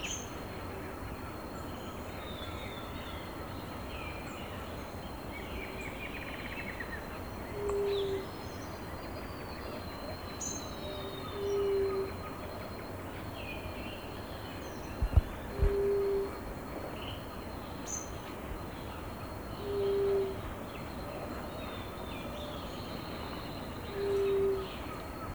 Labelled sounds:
Grey-fronted Dove (Leptotila rufaxilla)
- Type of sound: song